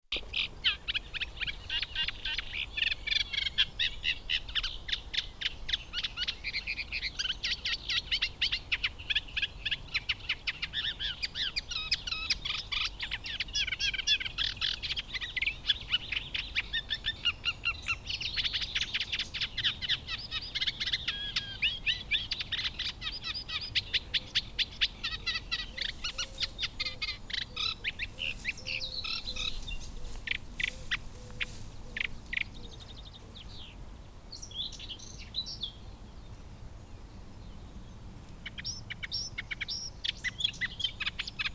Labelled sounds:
Eurasian Reed Warbler (Acrocephalus scirpaceus)
- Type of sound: song
- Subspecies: scirpaceus
- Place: Send, Surrey, England, United Kingdom
- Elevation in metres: 20
- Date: 2007-06-02 10:00